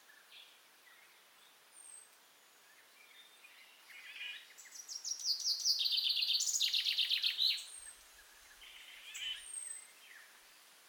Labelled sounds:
Common Chaffinch (Fringilla coelebs)
- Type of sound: song